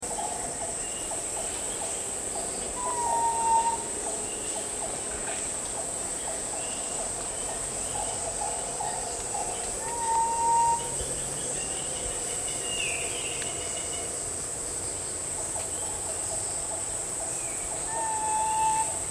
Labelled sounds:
Green Broadbill (Calyptomena viridis)
- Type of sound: call
- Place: Ban Bang Thieo, Khao Nor Chuchi, Krabi, Thailand
- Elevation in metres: 80
- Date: 2002-04-10